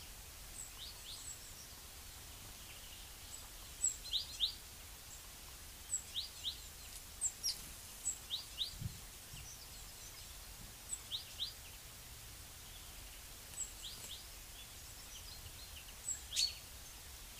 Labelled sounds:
Great Tit (Parus major)
- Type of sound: call